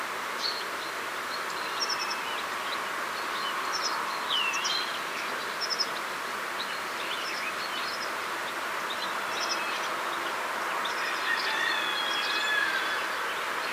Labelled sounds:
Dunnock (Prunella modularis)
- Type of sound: call, flight call
- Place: Sauve, Gard, Occitanie, France
- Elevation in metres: 120
- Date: 2021-11-06 07:30